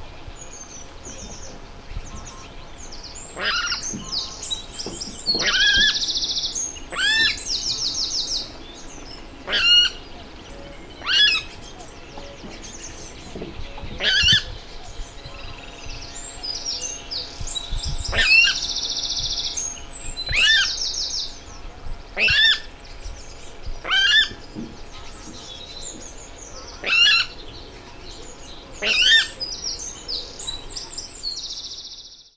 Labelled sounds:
Water Rail (Rallus aquaticus)
- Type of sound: call